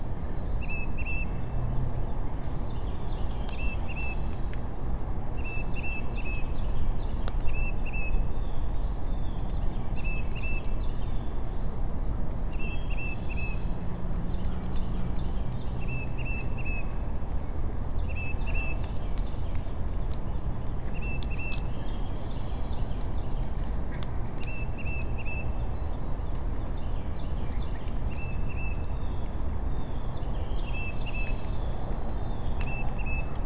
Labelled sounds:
Tufted Titmouse (Baeolophus bicolor)
- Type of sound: call
- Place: Asheville, Buncombe County, North Carolina, United States
- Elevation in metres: 750
- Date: 2021-02-15 08:00